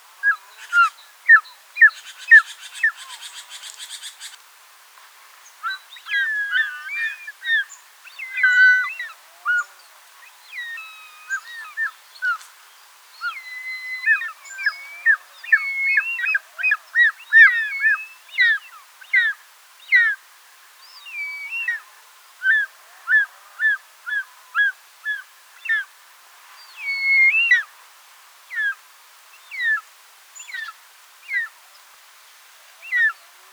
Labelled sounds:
Short-toed Snake Eagle (Circaetus gallicus)
- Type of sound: call, flight call
- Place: Zona Montenero, Montorsaio, Grosseto, Italy
- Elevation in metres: 550
- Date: 2008-03-30 10:00